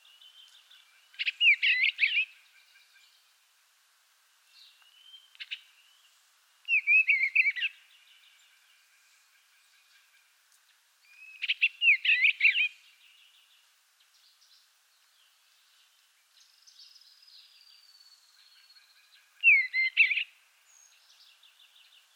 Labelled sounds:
Eastern Bluebird (Sialia sialis)
- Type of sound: song